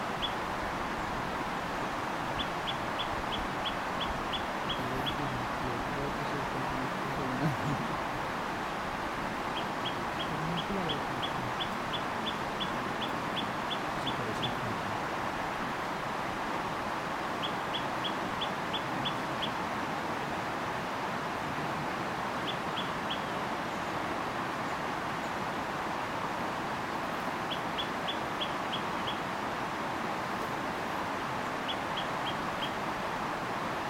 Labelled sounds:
Smoke-colored Pewee (Contopus fumigatus)
- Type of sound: song